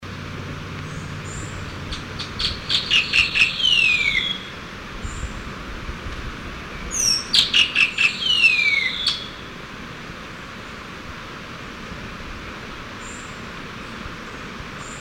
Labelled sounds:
Black-winged Saltator (Saltator atripennis)
- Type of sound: song
- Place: El Oro: Reserva Buenaventura 9 km WNW Piñas, Ecuador
- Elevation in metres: 900
- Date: 1991-04-15